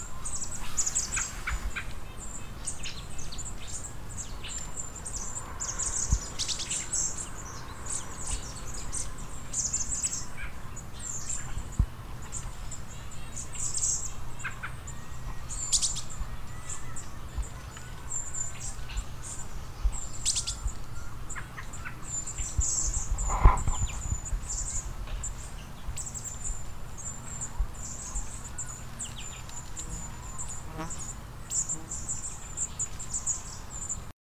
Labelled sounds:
Chestnut-backed Chickadee (Poecile rufescens)
- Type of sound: call